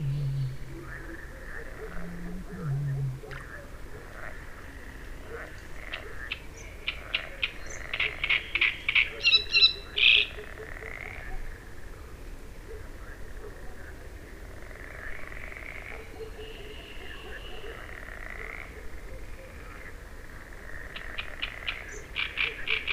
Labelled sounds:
Great Reed Warbler (Acrocephalus arundinaceus)
- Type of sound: song